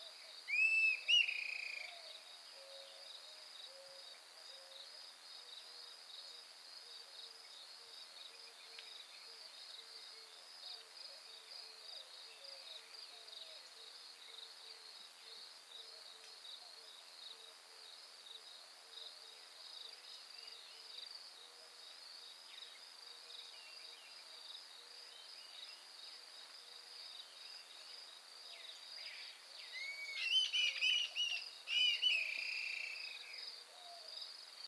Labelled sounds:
Dusky-capped Flycatcher (Myiarchus tuberculifer)
- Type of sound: call